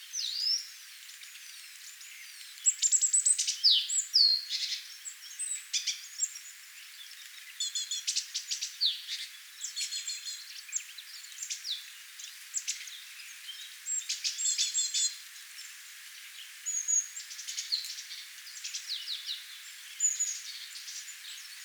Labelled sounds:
Great Tit (Parus major)
- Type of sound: call
- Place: Rechka Mishiha village at Baikal Ringing Station, Tankhoy, Irkutsk, Russian Federation
- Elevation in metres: 461
- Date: 2018-05-27 14:39